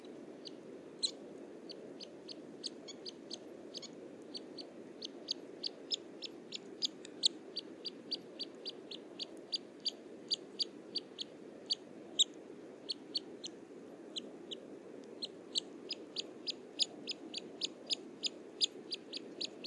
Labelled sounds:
Little Stint (Calidris minuta)
- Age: adult
- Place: Isla de Lanzarote (near La Hoya), Las Palmas, Canarias, Spain
- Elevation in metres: 0
- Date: 2024-02-13 20:00